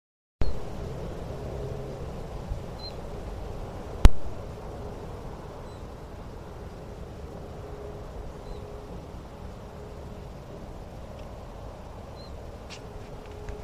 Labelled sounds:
Common Chiffchaff (Phylloscopus collybita)
- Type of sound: call
- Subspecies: tristis
- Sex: male
- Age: adult
- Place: Gundinci, Općina Gundinci, Brodsko-posavska županija, Croatia
- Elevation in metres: 80
- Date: 2021-02-06 11:30